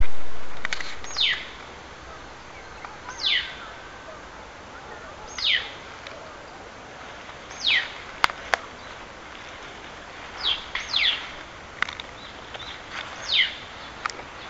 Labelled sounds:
Mountain Bulbul (Ixos mcclellandii)
- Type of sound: call
- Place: Sapa, Vietnam
- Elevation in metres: 1750
- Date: 2009-04-06
- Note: ? cries like